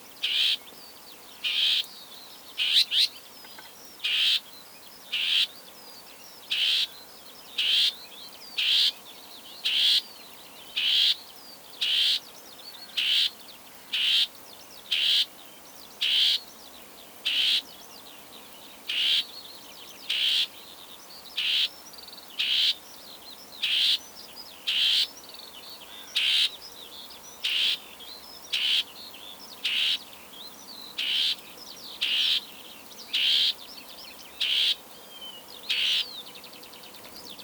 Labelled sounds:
Common Whitethroat (Curruca communis)
- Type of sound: call
- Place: Davron, Yvelines, Île-de-France, France
- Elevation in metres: 110
- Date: 2020-04-09 07:00